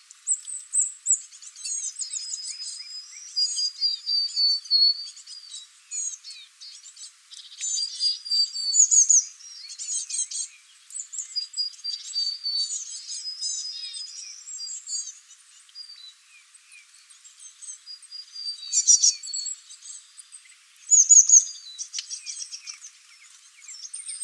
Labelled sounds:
Willow Tit (Poecile montanus)